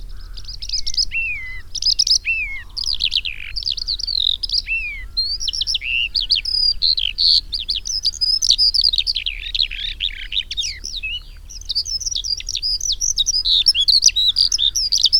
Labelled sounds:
Eurasian Skylark (Alauda arvensis)